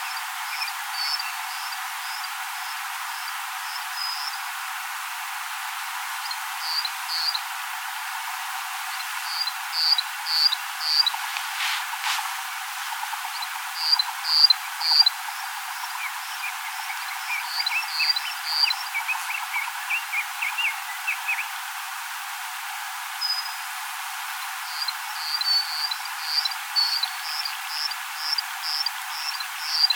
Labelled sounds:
Russet Bush Warbler (Locustella mandelli)
- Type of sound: song